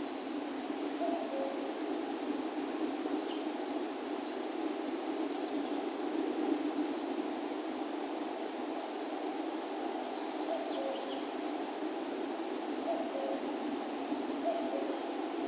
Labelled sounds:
Common Cuckoo (Cuculus canorus)
- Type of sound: song